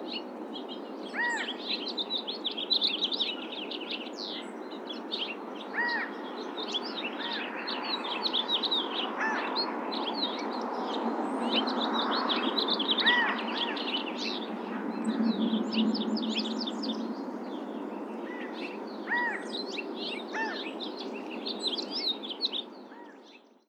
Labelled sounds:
California Quail (Callipepla californica)
- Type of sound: call